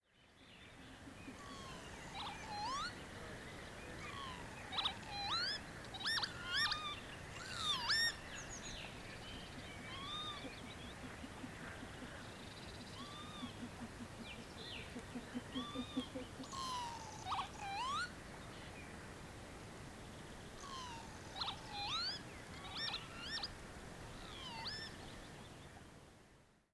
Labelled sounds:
Northern Lapwing (Vanellus vanellus)
- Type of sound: flight call
- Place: Gmina Wyry (near Wyry), Powiat mikołowski, śląskie, Poland
- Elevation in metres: 260
- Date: 2020-05-09 18:06